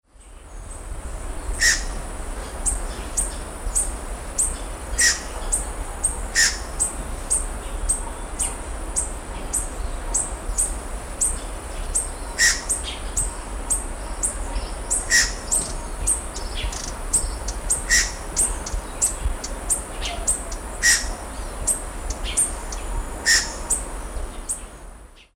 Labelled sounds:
Band-backed Wren (Campylorhynchus zonatus)
- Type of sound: call
- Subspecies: brevirostris
- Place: Esmeraldas: Playa de Oro, village and vicinity, Río Santiago, Ecuador
- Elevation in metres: 60